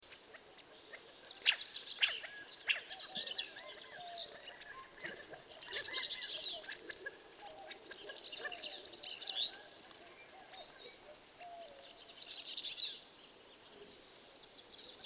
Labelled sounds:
California Quail (Callipepla californica)
- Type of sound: call, song
- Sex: female, male, uncertain
- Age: adult
- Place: Arroyo La Bocana, Ensenada, Baja California, Mexico
- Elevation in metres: 300
- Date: 2021-04-21 07:47
- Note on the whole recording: interval shortened at 2:26 and 9:50; a spread out set of covies, around 100 birds, coming to drink at the permanent water; mostly on the ground, some under a meter up in mesquites or on brushpiles; many soft covey noises, e.g., after 11:05, 12:22, 12:55, 13:34; nice excited calling after 13:50; probably californica, but subspecies a mess, in a collecting gap between former plumbea and decolorata (not included in achrustera)